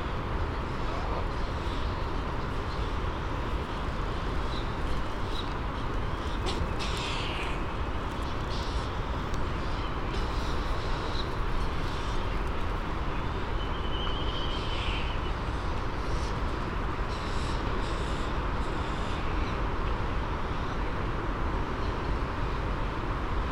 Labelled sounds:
Bonin Petrel (Pterodroma hypoleuca)